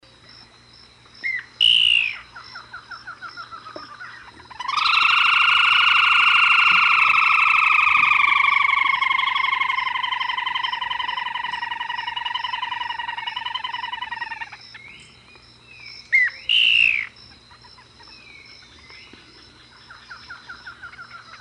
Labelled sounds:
Riparian Antbird (Cercomacroides fuscicauda)
- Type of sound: song
- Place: Reserva Extrativista Alto Juruá. Foz do Breu, Brazil
- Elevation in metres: 230
- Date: 1999-09-14 06:25
- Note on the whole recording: Low vegetation between river and airstrip